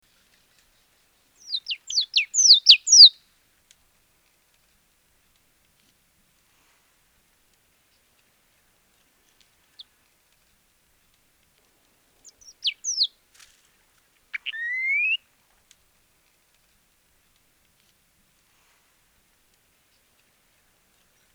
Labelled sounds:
Somali Bunting (Emberiza poliopleura)
- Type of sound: call, song
- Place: Awash National Park, Ethiopia
- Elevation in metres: 1000
- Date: 2014-12-25 10:30
- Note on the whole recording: song and calls from the same bird as in XC266842, in response to playback